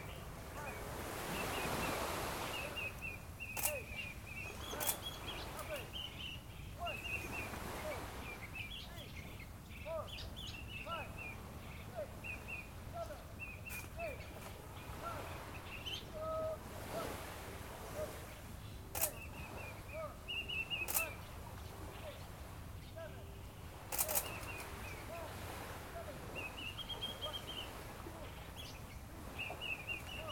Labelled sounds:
Little Bronze Cuckoo (Chrysococcyx minutillus)
- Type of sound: call